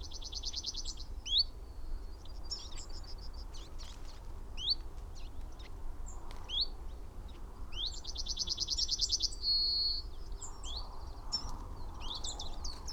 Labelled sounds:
Common Chiffchaff (Phylloscopus collybita)